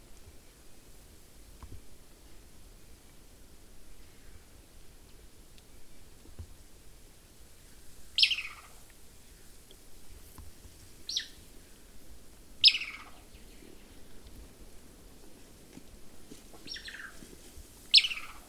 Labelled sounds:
Rwenzori Turaco (Gallirex johnstoni)
- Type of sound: call